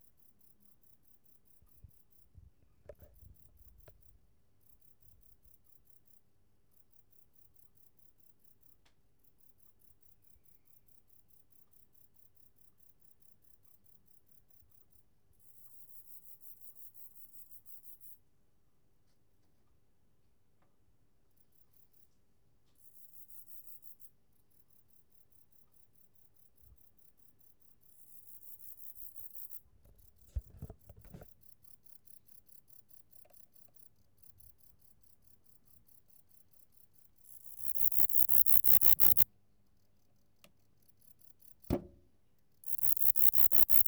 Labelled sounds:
Bicolorana bicolor
- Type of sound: calling song